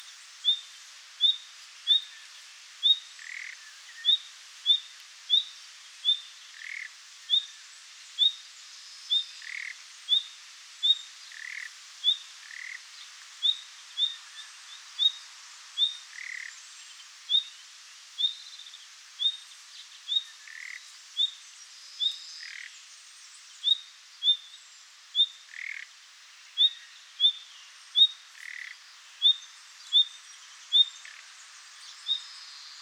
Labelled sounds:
Common Nightingale (Luscinia megarhynchos)
- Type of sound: call
- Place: Arrondissement de Prades (near Ille-sur-Têt), Pyrénées-Orientales, Occitanie, left bank of the Têt, France
- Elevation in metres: 130
- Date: 2021-06-10 16:35